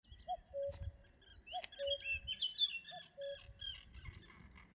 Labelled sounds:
Common Cuckoo (Cuculus canorus)
- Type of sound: call
- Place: Gmina Chybie (near Frelichów), cieszyński, śląskie, Poland
- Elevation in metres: 260
- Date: 2016-04-29 13:00